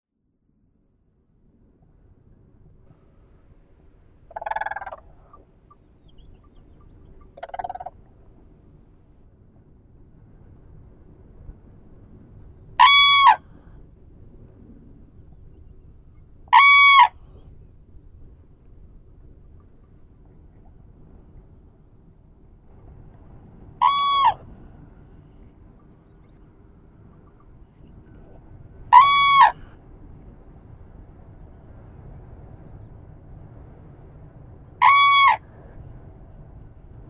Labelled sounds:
Common Crane (Grus grus)
- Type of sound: call
- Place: Folldal, Hedmark, Norway
- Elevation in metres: 900
- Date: 2013-06-17 11:00